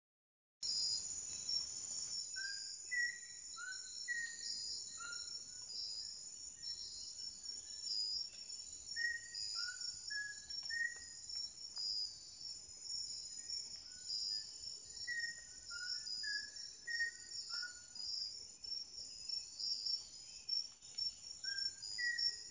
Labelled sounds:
Black-cheeked Ant Tanager (Habia atrimaxillaris)
- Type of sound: dawn song, song
- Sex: male
- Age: adult
- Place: La Tarde, Puerto Jiménez de Golfito, Provincia de Puntarenas, Costa Rica
- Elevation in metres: 130
- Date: 2019-02-19 05:27
- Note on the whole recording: Two males singing 200m distance